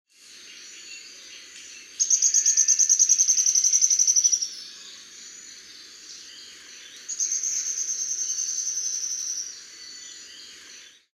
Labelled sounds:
Arrowhead Piculet (Picumnus minutissimus)
- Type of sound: song
- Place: Peperpot, Commewijne, Suriname
- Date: 2007-03-14